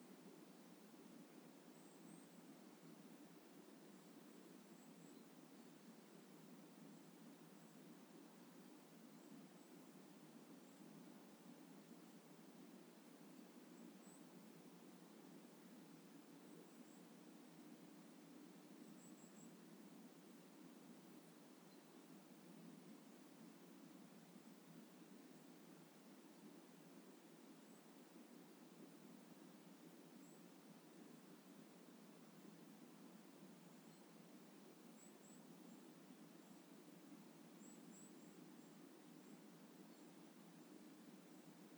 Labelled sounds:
Eurasian Siskin (Spinus spinus)
- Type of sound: call